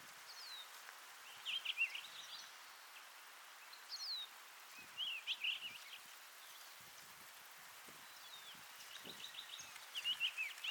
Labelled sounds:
Eastern Bluebird (Sialia sialis)
- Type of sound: song